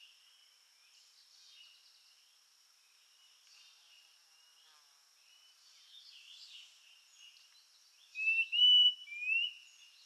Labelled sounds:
Greater Pewee (Contopus pertinax)